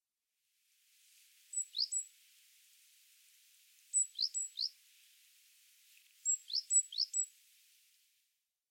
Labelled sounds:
Great Tit (Parus major)
- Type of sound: call
- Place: Gedser, Gedser bird observatory and ringing station (GFU), Denmark
- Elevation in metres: 0
- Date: 2013-03-20 07:00